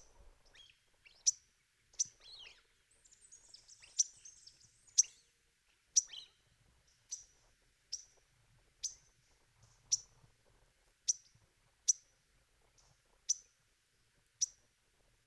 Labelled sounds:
Rose-bellied Bunting (Passerina rositae)
- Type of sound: call